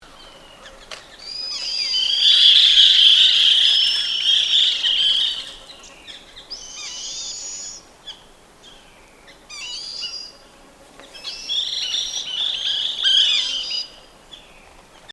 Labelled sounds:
White-throated Laughingthrush (Pterorhinus albogularis)
- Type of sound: song
- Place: Bompu, Arunachal Pradesh, India
- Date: 2009-02-17
- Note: Group of 25 bird crossing the road near Bompu Camp, Eagle Nest